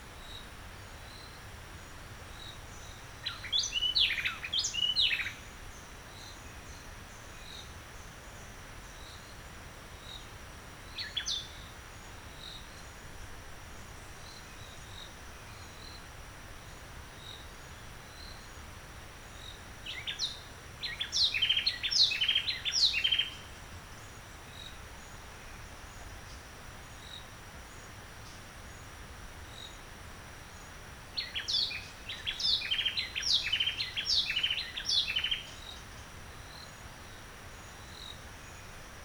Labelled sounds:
Bay Wren (Cantorchilus nigricapillus)